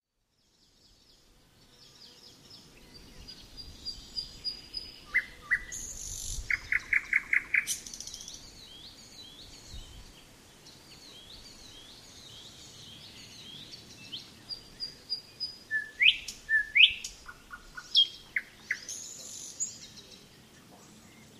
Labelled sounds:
Thrush Nightingale (Luscinia luscinia)
- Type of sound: song
- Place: Estonia (Alam-Pedja river), Estonia
- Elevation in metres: 28
- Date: 2011-06-11 09:00